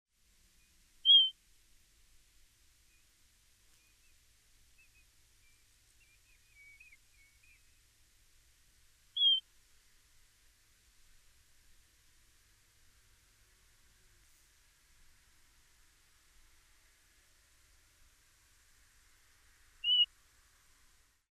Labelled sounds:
European Golden Plover (Pluvialis apricaria)
- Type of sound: flight call
- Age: juvenile
- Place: Gmina Ełk (near Ełk), ełcki, warmińsko-mazurskie, Poland
- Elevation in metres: 130
- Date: 2015-08-25 14:00
- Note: Call of juvenile bird on autumn migration - 200 m high above resting place